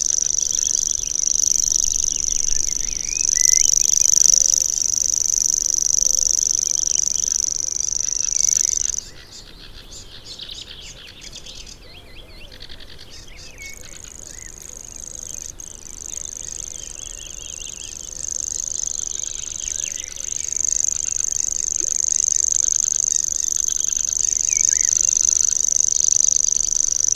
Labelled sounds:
Common Grasshopper Warbler (Locustella naevia)
- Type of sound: song